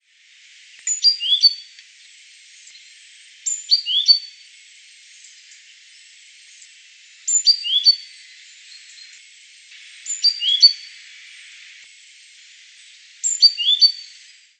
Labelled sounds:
Great Tit (Parus major)
- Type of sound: call
- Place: Montardon, Pyrénées-Atlantiques, Aquitaine, France
- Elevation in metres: 200
- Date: 2012-10-13 10:00